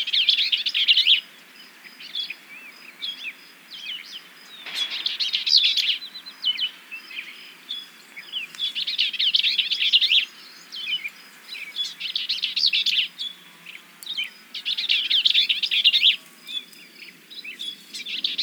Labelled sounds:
Bell's Vireo (Vireo bellii)
- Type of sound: song